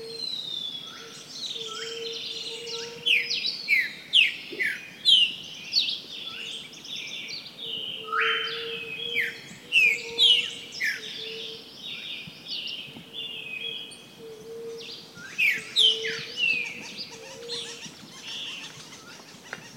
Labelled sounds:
Streaked Saltator (Saltator striatipectus)
- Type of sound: song